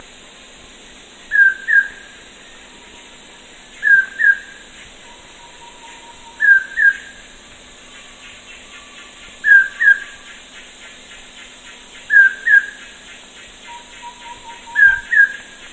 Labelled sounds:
Moustached Hawk-Cuckoo (Hierococcyx vagans)
- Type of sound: call
- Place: Borneo Rainforest Lodge, Danum Valley, Sabah, Borneo, Malaysia
- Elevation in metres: 170
- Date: 2015-11-14 10:00